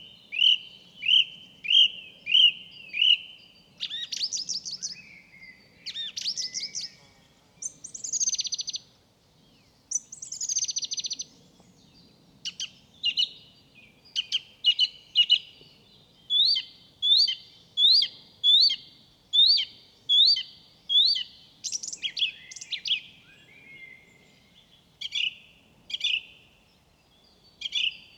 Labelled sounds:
Song Thrush (Turdus philomelos)
- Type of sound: song